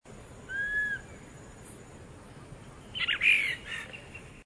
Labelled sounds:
Swainson's Flycatcher (Myiarchus swainsoni)
- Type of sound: song
- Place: Isla Apipé Grande, Corrientes, Argentina, -27.29, -56.56
- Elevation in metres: 60
- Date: 1999-10-09 18:00